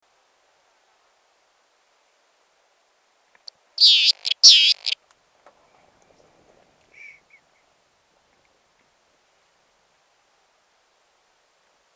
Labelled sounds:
Oriental Plover (Charadrius veredus)
- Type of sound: call
- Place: NW of Dalanzadgad, Khankhongor, Ömnögovi, Mongolia
- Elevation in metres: 1500
- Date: 2017-05-25 11:27
- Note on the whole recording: Perched on a dung heap. Undoubtedly breeding in this area